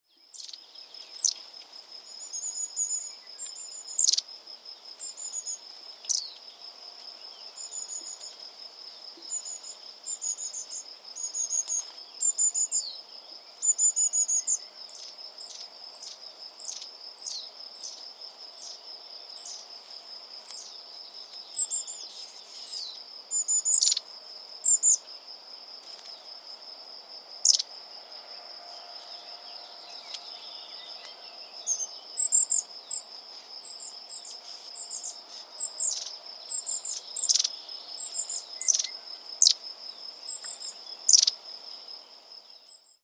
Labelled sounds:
Long-tailed Tit (Aegithalos caudatus)
- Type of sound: call
- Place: Ribeiras do Támega, Tamaguelos, Oímbra, Galicia, Spain
- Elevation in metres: 360
- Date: 2022-05-13 18:30
- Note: Calls of a party